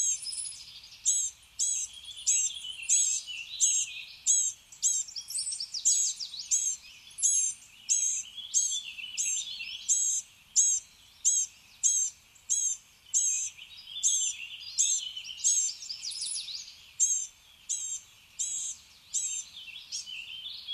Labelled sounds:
Blue-grey Gnatcatcher (Polioptila caerulea)
- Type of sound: song